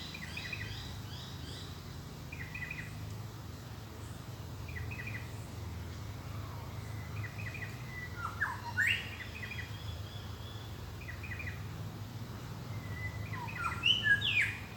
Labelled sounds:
Grey Shrikethrush (Colluricincla harmonica)
- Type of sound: song